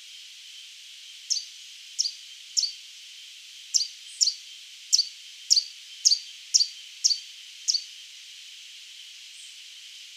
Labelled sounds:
Brown Violetear (Colibri delphinae)
- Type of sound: song